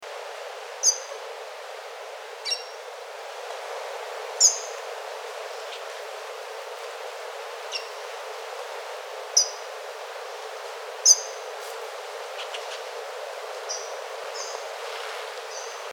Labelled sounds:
Short-tailed Starling (Aplonis minor)
- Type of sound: call
- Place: Km 70, Lewa-Waikabubak Hwy, Sumba, Indonesia
- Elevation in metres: 500
- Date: 2012-08-11 07:00
- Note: Location is approximate